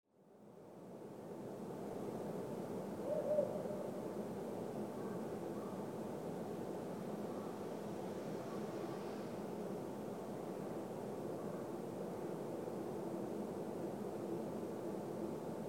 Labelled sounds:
Himalayan Owl (Strix nivicolum)
- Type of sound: song
- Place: Kunming Botanical Garden, Kunming, Yunnan, China
- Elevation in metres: 1900
- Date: 2023-07-12 21:50